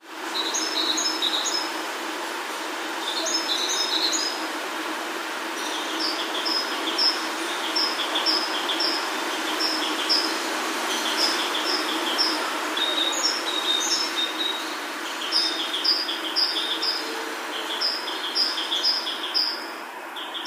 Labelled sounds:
Great Tit (Parus major)
- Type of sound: song
- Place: Villeurbanne, Rhône, Auvergne-Rhône-Alpes, France
- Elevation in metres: 180
- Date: 2017-01-10 12:00